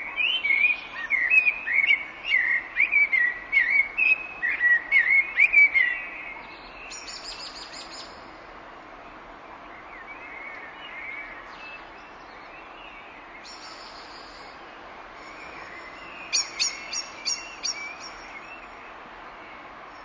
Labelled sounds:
Common Blackbird (Turdus merula)